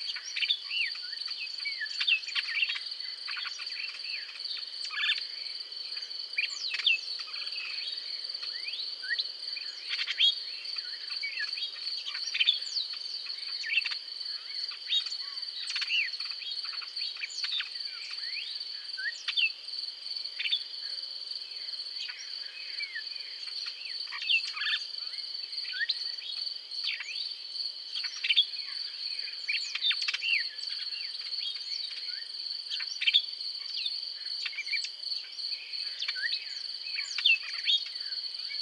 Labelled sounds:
Hooded Oriole (Icterus cucullatus)